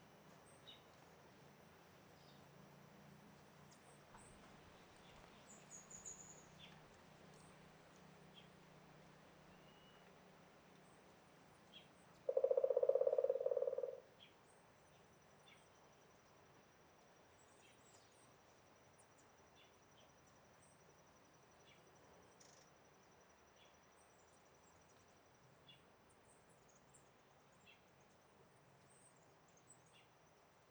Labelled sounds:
Lineated Woodpecker (Dryocopus lineatus)
- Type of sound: drumming